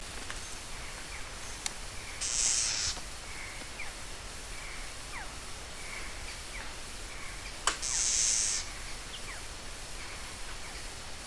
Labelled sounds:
Rufous-tailed Antbird (Drymophila genei)
- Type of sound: call
- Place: Algulhas Negras road, Rio de Janeiro, Brazil
- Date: 2004-07-31 06:15
- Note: ID certainty 100%. (Archiv. tape 328 side B track 1 seq. A)